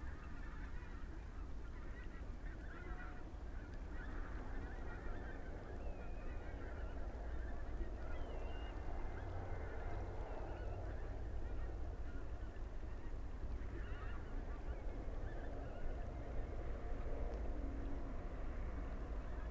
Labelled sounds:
Pink-footed Goose (Anser brachyrhynchus)